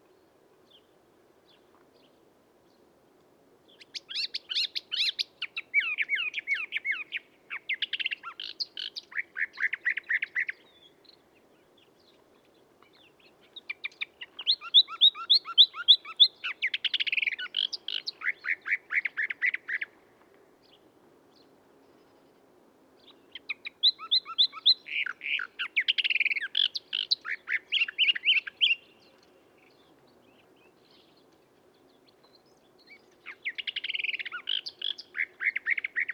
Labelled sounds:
Eastern Orphean Warbler (Curruca crassirostris)
- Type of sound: song